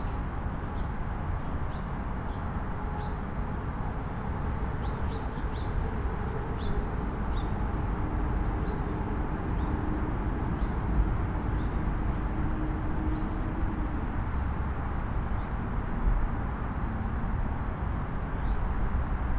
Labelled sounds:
Anaxipha exigua
- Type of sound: calling song